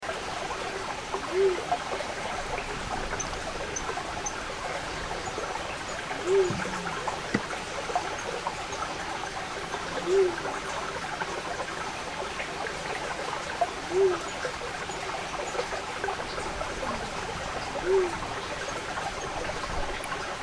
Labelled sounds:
Banded Fruit Dove (Ptilinopus cinctus)
- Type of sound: call
- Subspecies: cinctus
- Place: Alor: east of Mainang, East Nusa Tenggara, Indonesia
- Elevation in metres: 1000
- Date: 2013-10-19 11:20
- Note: Although not seen calling, this species was seen in the area from which the calling was coming. The high pitched calls near the beginning of the track might be those of Timor Bush Warbler